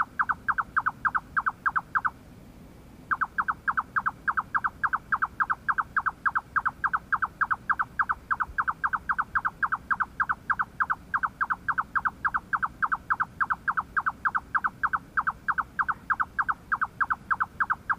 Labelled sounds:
Red-necked Nightjar (Caprimulgus ruficollis)